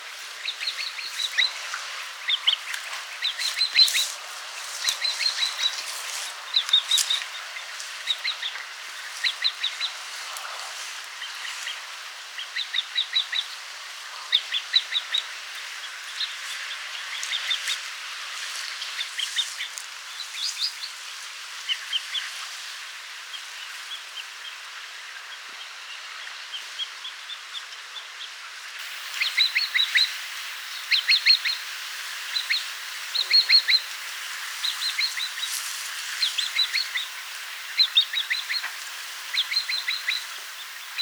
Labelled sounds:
Green Sandpiper (Tringa ochropus)
- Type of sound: call
- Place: Canal Colector del Este, La Janda, Spain
- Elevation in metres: 0
- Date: 2022-04-01 16:30
- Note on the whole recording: 2 Birds at water edge calling